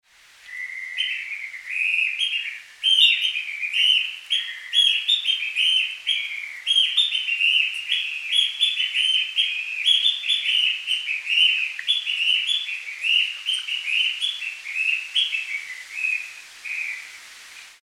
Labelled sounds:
White-breasted Mesite (Mesitornis variegatus)
- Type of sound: song
- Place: Ankarafantsika National Park, Mahajanga Province, Madagascar
- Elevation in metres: 180
- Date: 2019-08-16